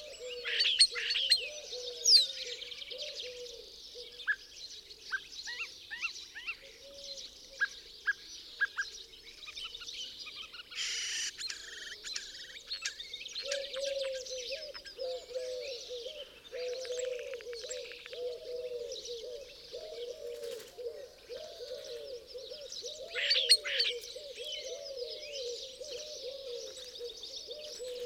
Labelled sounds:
Common Starling (Sturnus vulgaris)
- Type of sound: call